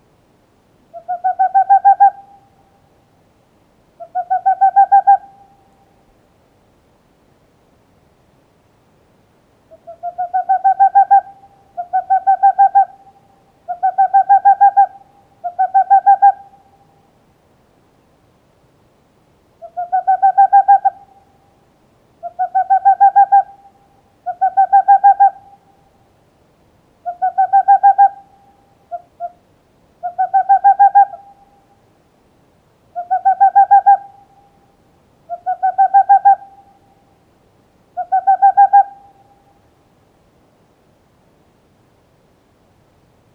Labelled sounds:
Boreal Owl (Aegolius funereus)
- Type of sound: song